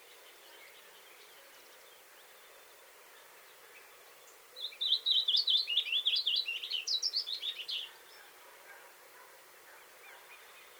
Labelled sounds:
Masked Yellowthroat (Geothlypis aequinoctialis)
- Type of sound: song